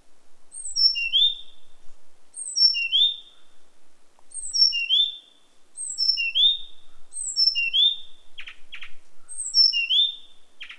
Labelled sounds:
Blyth's Reed Warbler (Acrocephalus dumetorum)